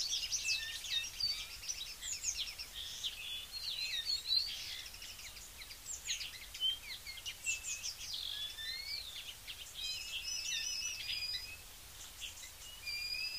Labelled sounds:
Common Linnet (Linaria cannabina)